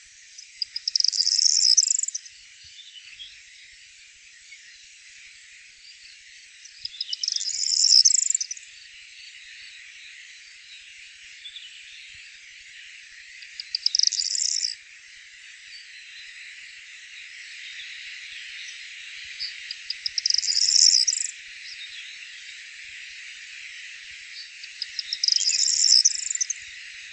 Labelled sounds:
Corn Bunting (Emberiza calandra)
- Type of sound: song
- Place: Biosphärenreservat Spreewald (near Neu Zauche), Brandenburg, Germany
- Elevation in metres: 50
- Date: 2013-05-20 09:30